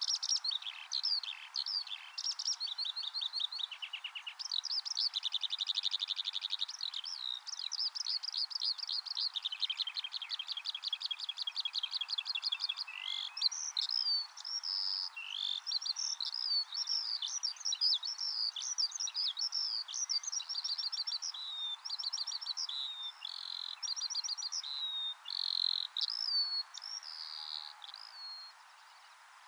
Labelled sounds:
Eurasian Skylark (Alauda arvensis)
- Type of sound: song